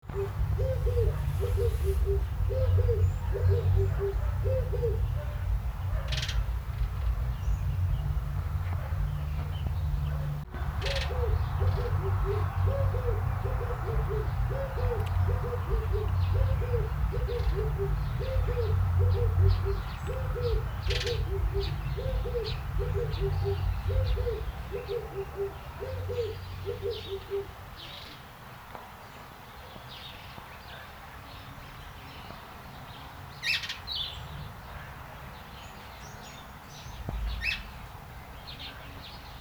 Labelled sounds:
Red-eyed Dove (Streptopelia semitorquata)
- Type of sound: call
- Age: adult
- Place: Fleurdal, Bloemfontein, Free State, South Africa
- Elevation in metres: 1400
- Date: 2021-05-09 07:30